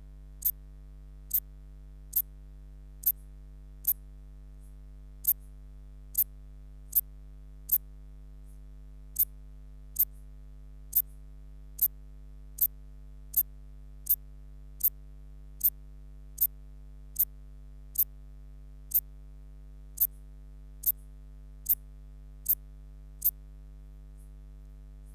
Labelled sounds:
Uvarov's Marbled Bush-cricket (Eupholidoptera uvarovi)
- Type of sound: calling song